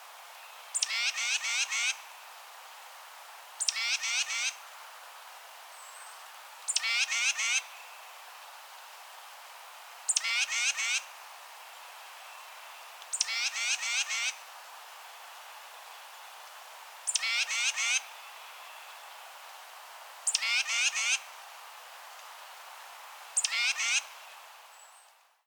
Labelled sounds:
Tufted Titmouse (Baeolophus bicolor)